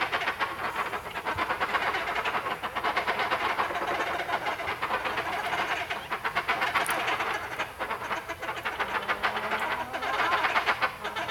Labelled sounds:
Chaco Chachalaca (Ortalis canicollis)
- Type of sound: call